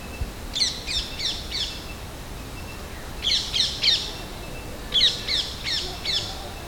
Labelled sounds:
Rose-ringed Parakeet (Psittacula krameri)
- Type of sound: flight call
- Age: adult
- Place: National Botanic Garden, Mirpur, Dhaka District, Dhaka Division, Bangladesh
- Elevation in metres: 30
- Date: 2020-12-18 09:30
- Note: 0:06